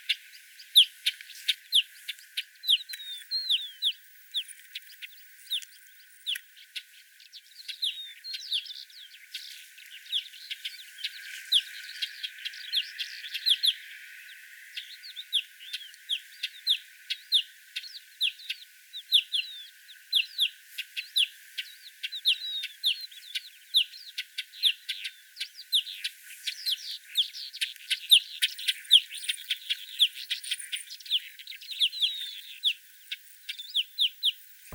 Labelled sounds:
Isabelline Wheatear (Oenanthe isabellina)
- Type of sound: alarm call